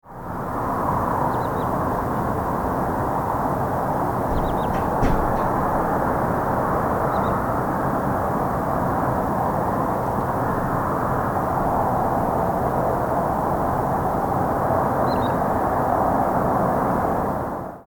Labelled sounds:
Wood Sandpiper (Tringa glareola)
- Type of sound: nocturnal flight call
- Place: Pihlajamäki, Helsinki, Uusimaa, Finland
- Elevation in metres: 40
- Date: 2020-05-18 00:08